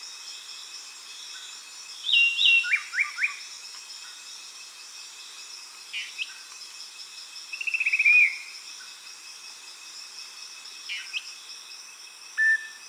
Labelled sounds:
Lawrence's Thrush (Turdus lawrencii)
- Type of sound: song